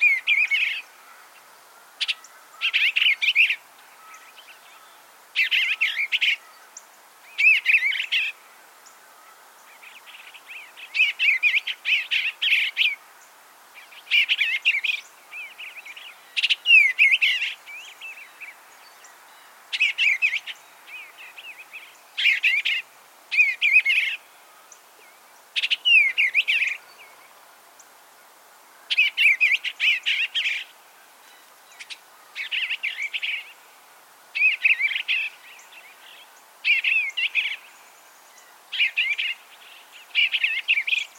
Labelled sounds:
Eastern Bluebird (Sialia sialis)
- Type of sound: song